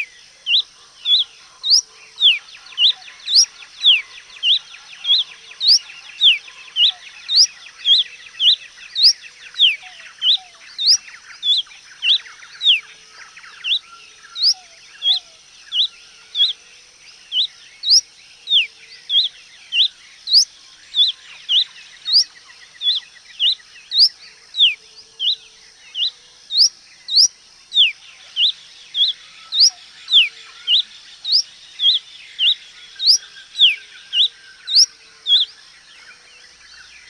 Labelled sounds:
Yellow-billed Cardinal (Paroaria capitata)
- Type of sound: song